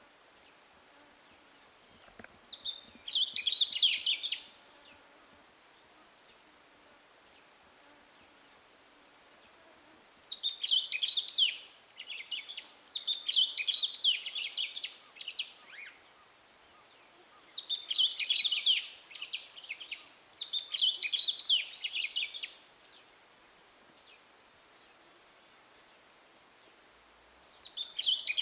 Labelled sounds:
Black-throated Saltator (Saltatricula atricollis)
- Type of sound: song
- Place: Exaltacion, Yacuma, Departamento del Beni, Bolivia
- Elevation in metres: 150
- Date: 2022-04-21 07:22